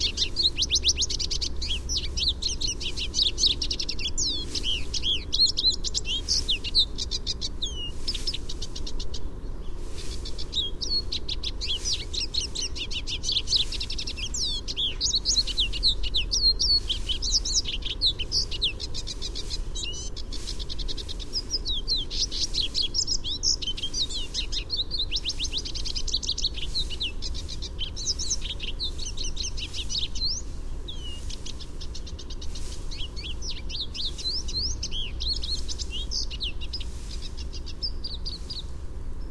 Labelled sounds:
Lesser Goldfinch (Spinus psaltria)
- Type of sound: song